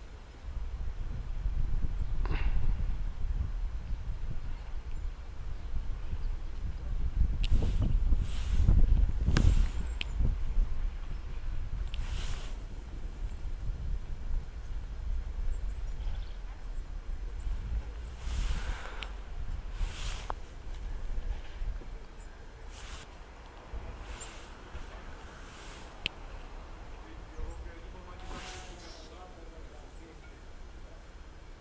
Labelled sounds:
Willow Tit (Poecile montanus)